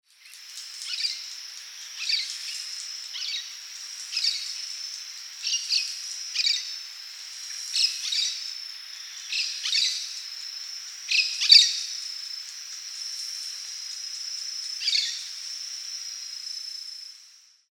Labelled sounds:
Pileated Parrot (Pionopsitta pileata)
- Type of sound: song
- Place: Monumento Moises Bertoni, Alto Parana, Paraguay
- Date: 2000-09-22